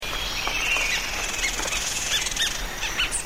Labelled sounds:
Paradise Jacamar (Galbula dea)
- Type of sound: call
- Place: Km 6 on road to Warnes, Riberalta, Beni, Bolivia
- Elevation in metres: 135
- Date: 1994-03-29 7:15
- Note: A party of four or five birds